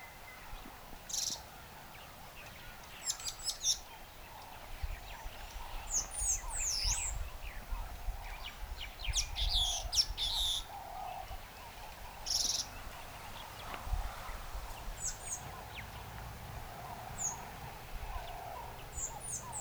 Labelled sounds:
Fiscal Flycatcher (Melaenornis silens)
- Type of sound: call